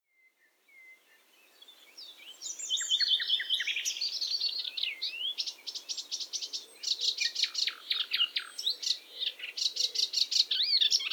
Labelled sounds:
Melodious Warbler (Hippolais polyglotta)
- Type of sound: song
- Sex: male
- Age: adult
- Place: Marval, Haute-Vienne, Nouvelle-Aquitaine, France
- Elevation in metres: 340
- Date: 2020-05-04 07:30
- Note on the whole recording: Scrub with small trees and bushes. Bird singing from small Birch just 2.5m away. Background Nightingale at about 10-12m. Some Blackcap mimicry